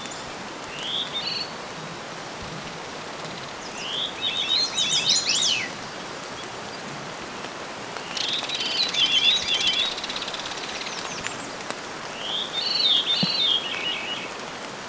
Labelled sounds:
Veery (Catharus fuscescens)